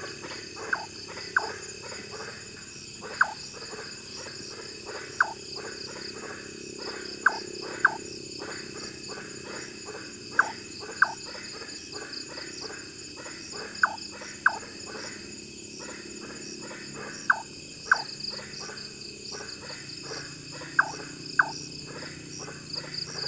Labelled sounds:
Large-tailed Nightjar (Caprimulgus macrurus)
- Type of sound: song